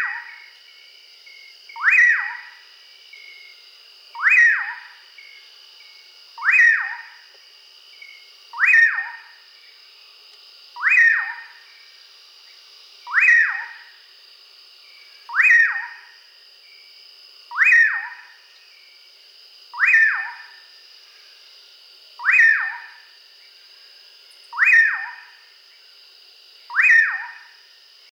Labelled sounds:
Pauraque (Nyctidromus albicollis)
- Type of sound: song